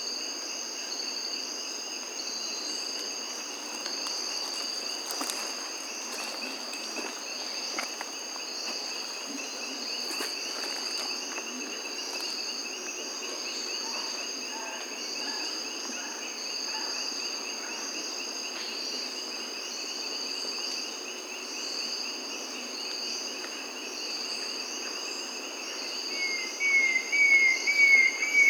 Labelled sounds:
Black-throated Antshrike (Frederickena viridis)
- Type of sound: song